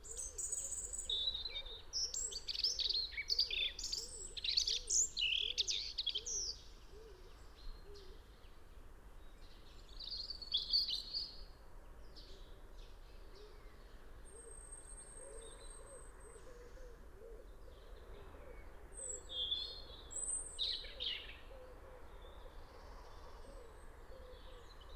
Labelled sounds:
European Robin (Erithacus rubecula)
- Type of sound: song